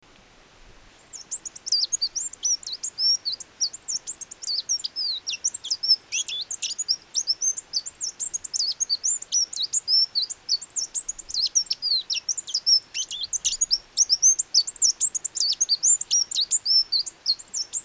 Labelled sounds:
Rufous-browed Hemispingus (Poospiza rufosuperciliaris)
- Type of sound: song
- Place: Bosque Unchog, Huanuco, Peru
- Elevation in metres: 3600
- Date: 2013-11-19 08:40
- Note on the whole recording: song from a sing bird in response to playback. While singing the bird was moving just off the ground in dense elfin forest along a rushing stream